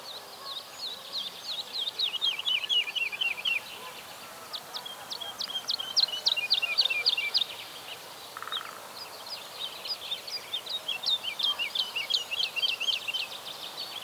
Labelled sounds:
Woodlark (Lullula arborea)
- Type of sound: song
- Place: Kalmthout, Antwerpen, Vlaanderen, Belgium
- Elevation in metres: 20
- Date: 2021-02-25 00:00